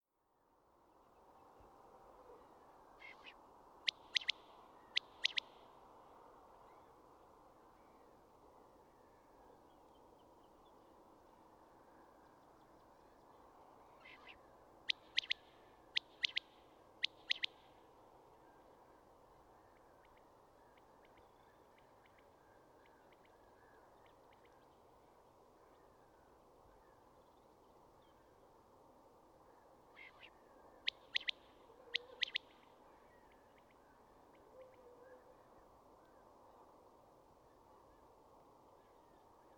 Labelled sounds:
Common Quail (Coturnix coturnix)
- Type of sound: song
- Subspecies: coturnix
- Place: Dörby, Kalmar County, Sweden
- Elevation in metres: 10
- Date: 2022-06-28 23:00